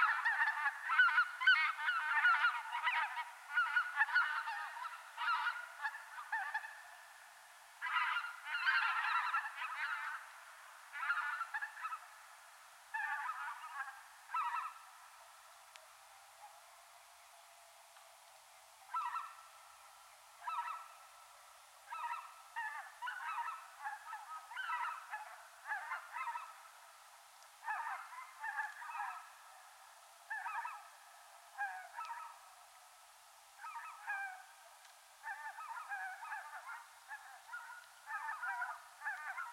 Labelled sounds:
Greater White-fronted Goose (Anser albifrons)